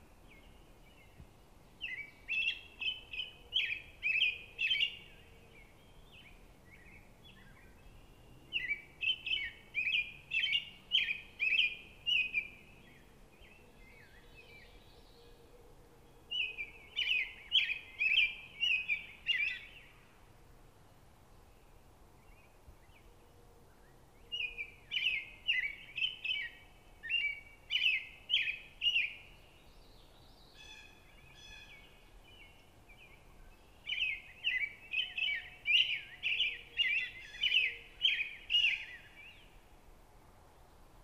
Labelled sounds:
American Robin (Turdus migratorius)
- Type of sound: song
- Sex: male
- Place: River Park Drive, Grayling, Crawford County, Michigan, United States
- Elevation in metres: 360
- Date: 2017-06-05 17:00
- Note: Singing male in White Pine near river